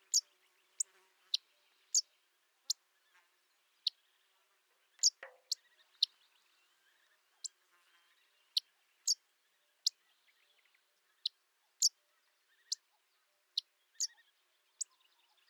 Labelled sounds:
Chestnut-eared Bunting (Emberiza fucata)
- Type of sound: alarm call